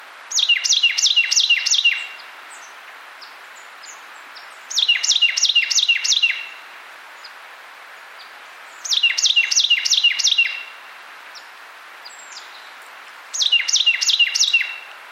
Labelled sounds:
Carolina Wren (Thryothorus ludovicianus)
- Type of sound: song
- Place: United States Palmetto State Park, Gonzales, Texas, United States
- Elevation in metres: 100
- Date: 2012-01-29 18:05